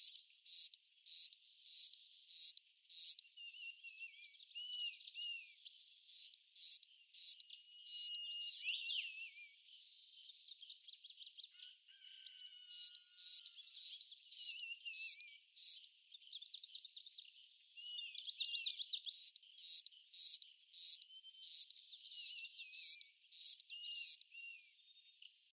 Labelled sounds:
Russet Bush Warbler (Locustella mandelli)
- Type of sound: song